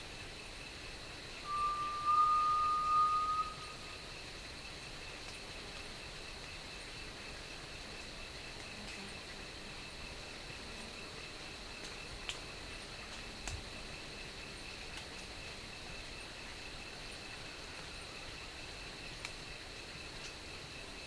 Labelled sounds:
Cinereous Tinamou (Crypturellus cinereus)
- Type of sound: song